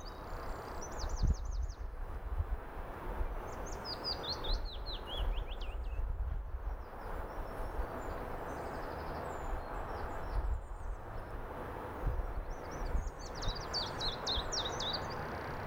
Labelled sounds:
Willow Warbler (Phylloscopus trochilus)
- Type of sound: song